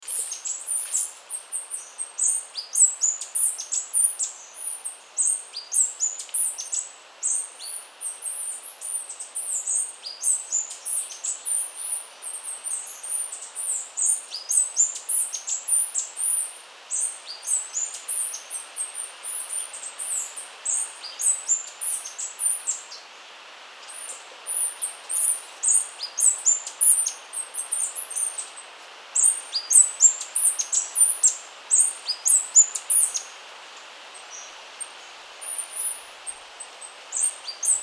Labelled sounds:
Green-striped Brushfinch (Arremon virenticeps)
- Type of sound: song
- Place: Reserva de la Chara Pinta (Tufted Jay Preserve), Sinaloa, Mexico
- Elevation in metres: 2200
- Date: 2015-04-12 09:12